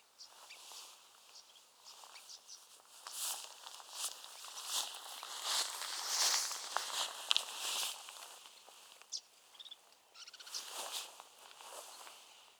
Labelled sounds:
Snow Bunting (Plectrophenax nivalis)